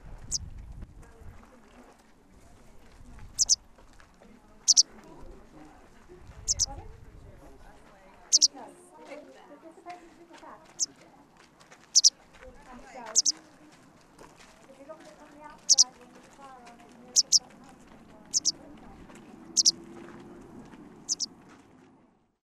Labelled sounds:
White Wagtail (Motacilla alba)
- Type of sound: call